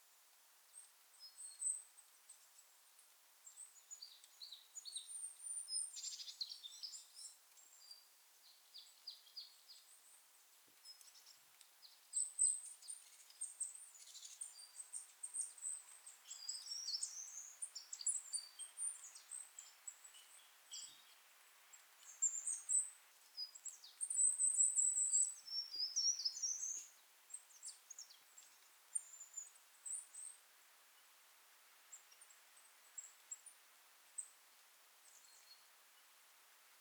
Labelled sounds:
Goldcrest (Regulus regulus)